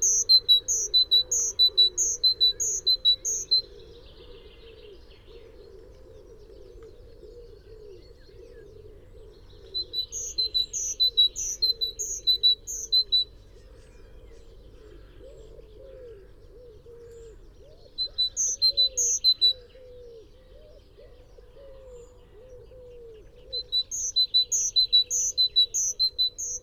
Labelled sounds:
Great Tit (Parus major)